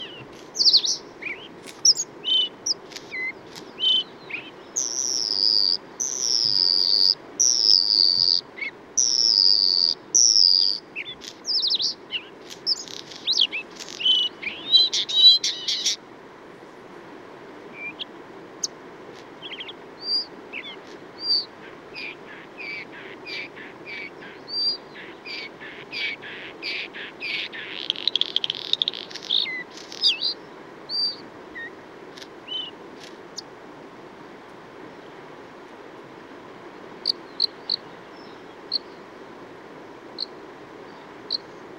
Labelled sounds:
Bluethroat (Luscinia svecica)
- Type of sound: song
- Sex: male
- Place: Between Nordsätern and Storådörren, Berg, Jämtland County, Sweden
- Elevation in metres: 800
- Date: 2012-06-08 15:00